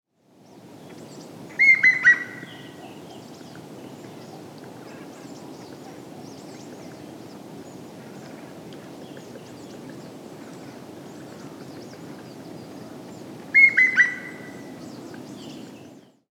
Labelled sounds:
Scaly-bellied Woodpecker (Picus squamatus)
- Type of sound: song
- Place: Langtang National Park (near Sing Gompa), Rasuwa, Bagmati Province, Nepal
- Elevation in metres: 3500
- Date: 2023-03-07 09:00